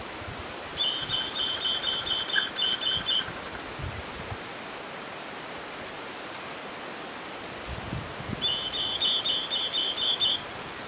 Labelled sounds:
White-throated Hummingbird (Leucochloris albicollis)
- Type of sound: song
- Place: Sede Ornithos, Morretes, Paraná, Brazil
- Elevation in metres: 20
- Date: 2019-04-17 15:23